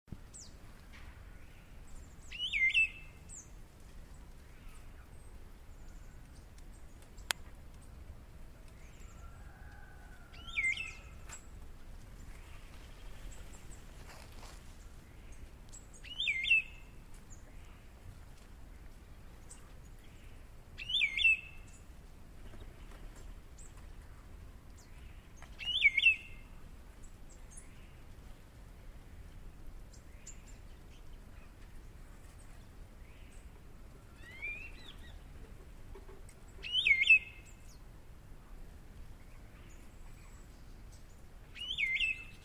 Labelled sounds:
Chestnut-crowned Laughingthrush (Trochalopteron erythrocephalum)
- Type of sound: call, song
- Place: Sarahan, Shimla, Himachal Pradesh, India
- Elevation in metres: 2200
- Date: 2012-12-17 16:30